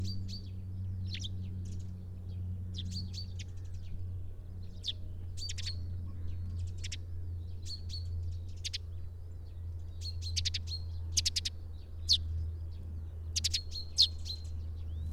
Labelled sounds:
Eurasian Tree Sparrow (Passer montanus)
- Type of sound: call
- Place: Ryedale District (near West Heslerton), North Yorkshire, England, United Kingdom
- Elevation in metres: 170
- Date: 2017-03-22 06:24